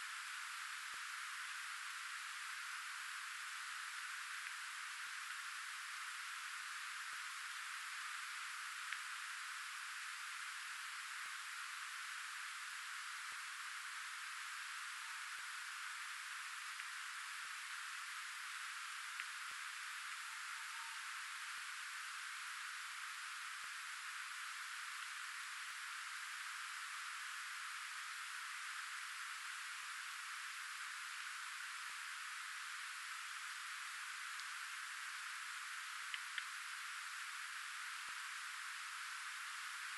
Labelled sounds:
Tawny Owl (Strix aluco)
- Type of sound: call